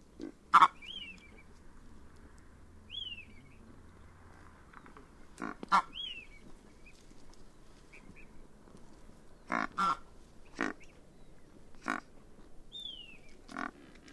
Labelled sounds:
Cape Barren Goose (Cereopsis novaehollandiae)
- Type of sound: call
- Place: Philip Island, Victoria, Australia
- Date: 2023-10-11 14:00